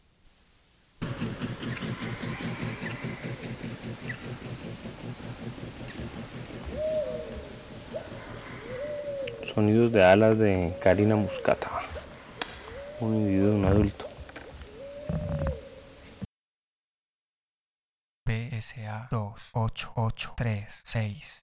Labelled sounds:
Muscovy Duck (Cairina moschata)
- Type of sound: mecánico
- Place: Resguardo Unificado Selva de Matavén, Cumaribo, Vichada, Colombia
- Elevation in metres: 220